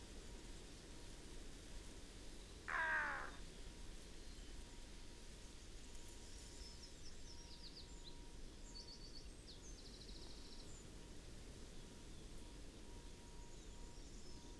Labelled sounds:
Carrion Crow (Corvus corone)
- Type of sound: call
- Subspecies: corone
- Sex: male
- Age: adult
- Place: Ryedale District (near West Lutton), North Yorkshire, England, United Kingdom
- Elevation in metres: 90
- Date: 2023-07-06 07:44